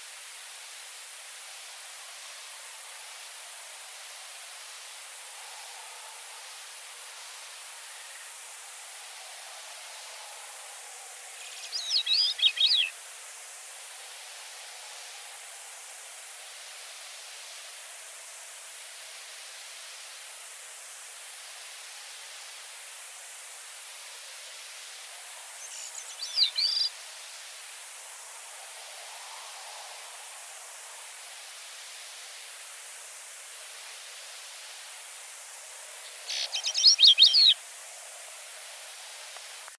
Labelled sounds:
Grey-cheeked Thrush (Catharus minimus)
- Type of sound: song